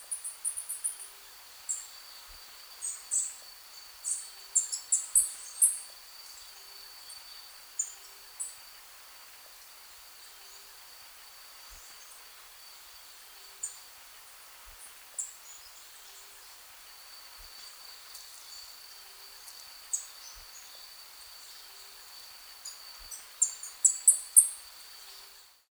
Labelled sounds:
Common Bush Tanager (Chlorospingus flavopectus)
- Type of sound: call